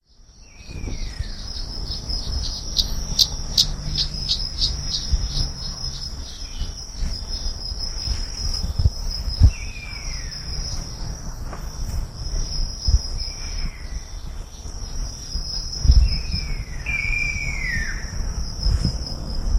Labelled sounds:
Great Eared Nightjar (Lyncornis macrotis)
- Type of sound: song
- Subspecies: macropterus
- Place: Palolo, Sulawesi Tengah, Indonesia
- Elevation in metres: 600
- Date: 2012-06-21 07:00